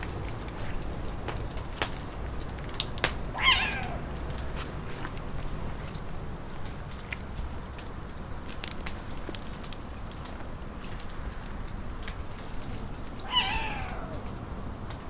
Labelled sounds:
Long-eared Owl (Asio otus)
- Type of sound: call
- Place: Pieterzijl, Netherlands
- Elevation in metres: 0
- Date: 2010-11-07 20:00